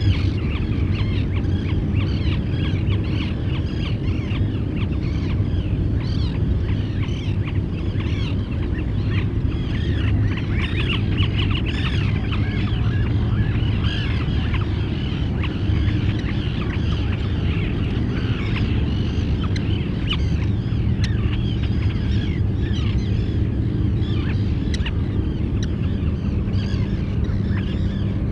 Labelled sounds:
Semipalmated Plover (Charadrius semipalmatus)
- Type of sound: call